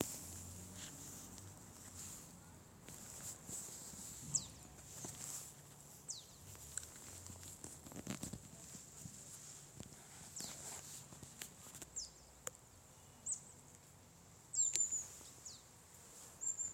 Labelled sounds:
Marsh Tit (Poecile palustris)
- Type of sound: call
- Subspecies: palustris
- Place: Gmina Kęty (near Kęty), Powiat oświęcimski, Małopolskie, Poland
- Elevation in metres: 280
- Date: 2022-11-12 14:30
- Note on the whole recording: member of a big tit flock in urban area, feeding on Betula pendula